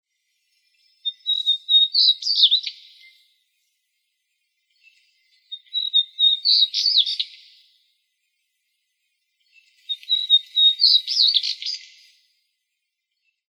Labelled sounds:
White-bellied Redstart (Luscinia phaenicuroides)
- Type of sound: song
- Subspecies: ichangensis
- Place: Jinfoshan, Chongqing, China
- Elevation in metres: 2100
- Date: 2019-07-15 14:00